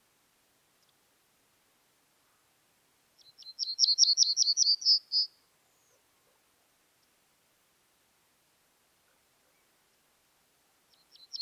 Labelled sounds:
Yellowhammer (Emberiza citrinella)
- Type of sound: song